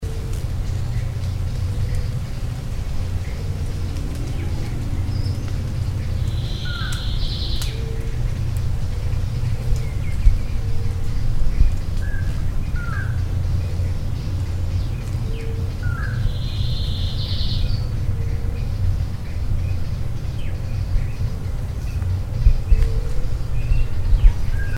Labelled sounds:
Lance-tailed Manakin (Chiroxiphia lanceolata)
- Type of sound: song
- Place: Parque Nacional Natural Macuira, Colombia
- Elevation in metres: 500
- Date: 2005-07-05 08:00